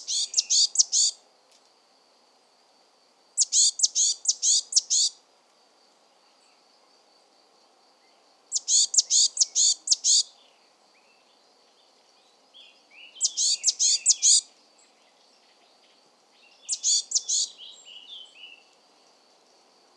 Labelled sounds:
Eurasian Blue Tit (Cyanistes caeruleus)
- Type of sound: call